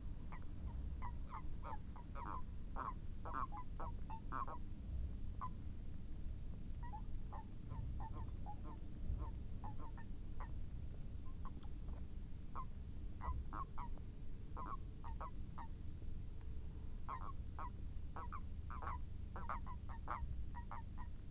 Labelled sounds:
Common Toad (Bufo bufo)
- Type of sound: advertisement call